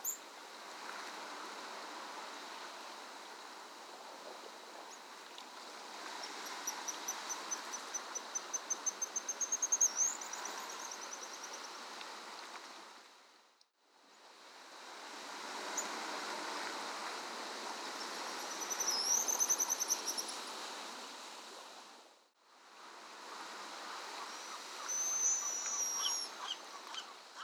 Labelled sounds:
Pigeon Guillemot (Cepphus columba)